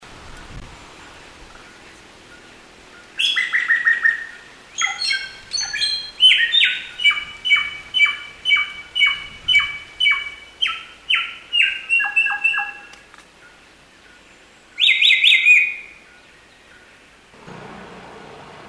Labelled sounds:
Bare-throated Whistler (Pachycephala nudigula)
- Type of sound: song
- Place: Golo Lusang, Flores, Indonesia
- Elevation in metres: 1100
- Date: 2015-06-23 16:00